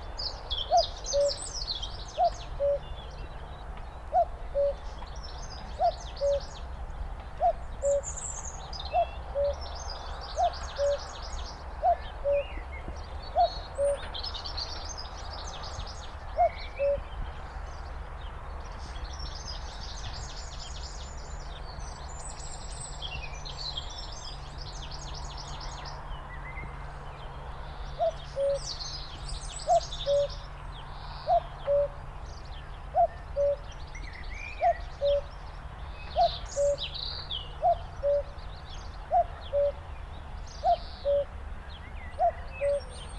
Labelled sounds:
Common Cuckoo (Cuculus canorus)
- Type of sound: song